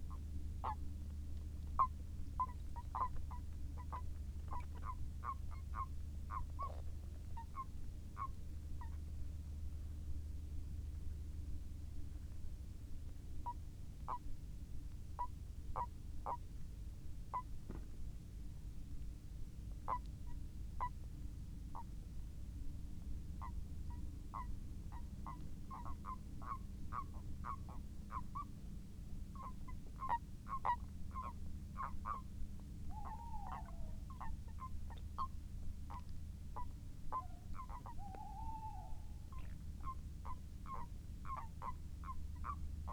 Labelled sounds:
Common Toad (Bufo bufo)
- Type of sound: advertisement call